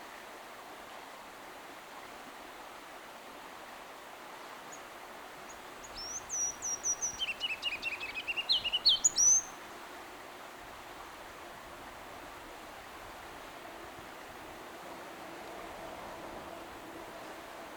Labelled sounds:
Ruby-crowned Kinglet (Corthylio calendula)
- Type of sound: song